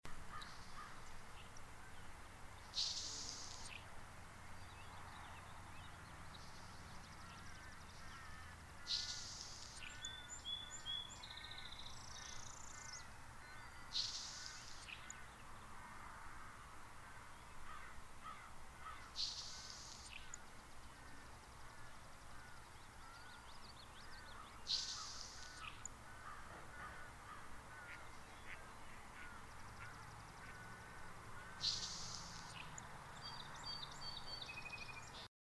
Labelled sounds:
Nelson's Sparrow (Ammospiza nelsoni)
- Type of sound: song
- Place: Mount Desert Island (near Southwest Harbor), Hancock County, Maine, United States
- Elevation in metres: 0
- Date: 2021-07-09 06:49